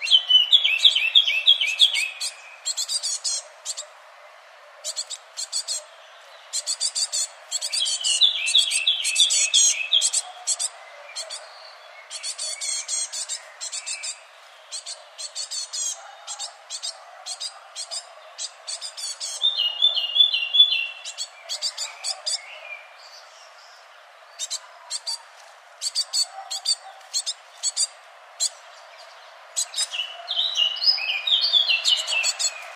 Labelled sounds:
Eurasian Blackcap (Sylvia atricapilla)
- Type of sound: song